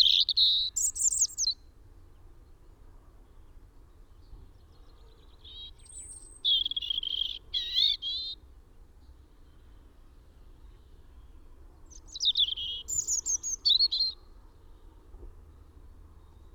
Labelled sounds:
European Robin (Erithacus rubecula)
- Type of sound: song